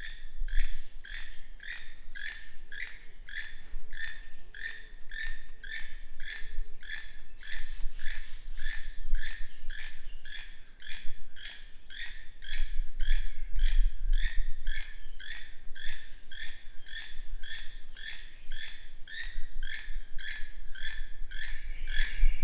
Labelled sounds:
Keel-billed Toucan (Ramphastos sulfuratus)
- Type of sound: song